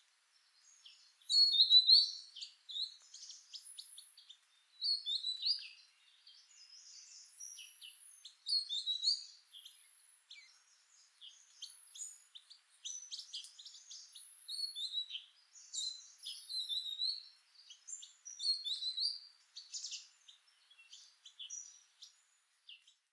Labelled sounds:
Grey-headed Canary-flycatcher (Culicicapa ceylonensis)